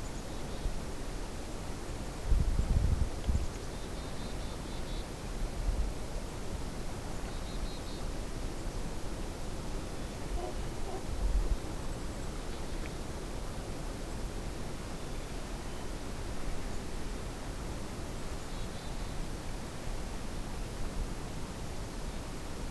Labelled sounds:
Trumpeter Swan (Cygnus buccinator)
- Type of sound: call